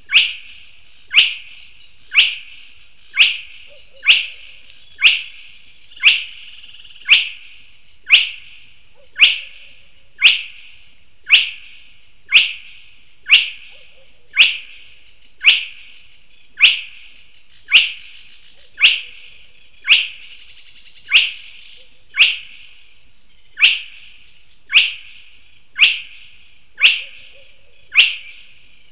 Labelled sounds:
Spotted Crake (Porzana porzana)
- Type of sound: song